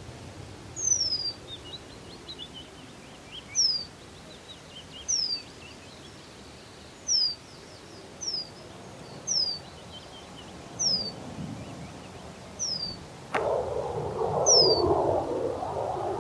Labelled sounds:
Eurasian Penduline Tit (Remiz pendulinus)
- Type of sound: call